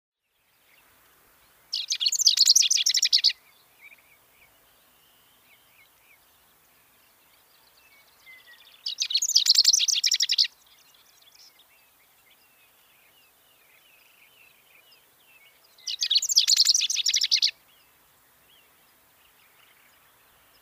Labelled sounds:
Rufous-crowned Sparrow (Aimophila ruficeps)
- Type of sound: song
- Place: Proctor Valley Rd, San Diego County, California, United States
- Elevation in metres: 170
- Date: 2020-04-20 08:01